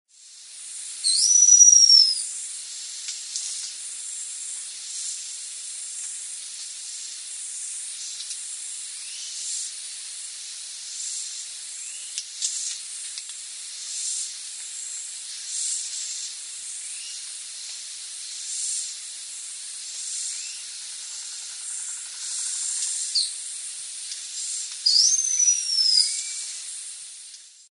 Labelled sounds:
Red-capped Manakin (Ceratopipra mentalis)
- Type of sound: song
- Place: Nicaragua La Flor, Nicaragua
- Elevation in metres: 0